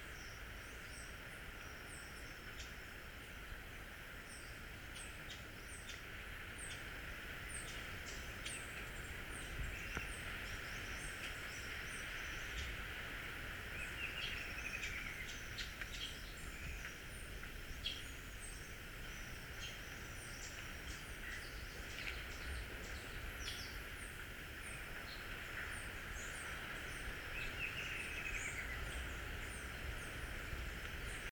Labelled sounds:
Rufous-margined Antwren (Herpsilochmus rufimarginatus)
- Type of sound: song